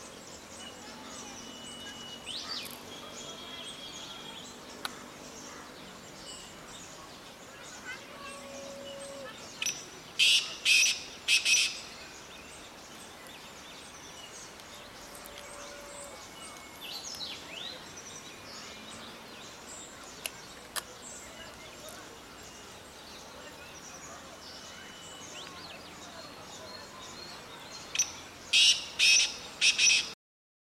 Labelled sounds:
Black Francolin (Francolinus francolinus)
- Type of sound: call